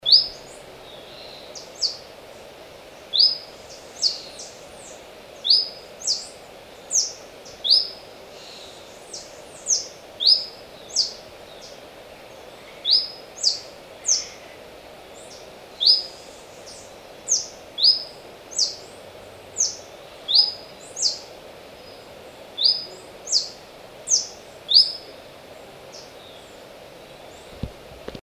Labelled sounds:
Yellow-throated Bush Tanager (Chlorospingus flavigularis)
- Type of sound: song
- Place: Pava Negra Nature Reserve - Florencia, Caquetá., Colombia
- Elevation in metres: 1400
- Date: 2021-12-30 12:00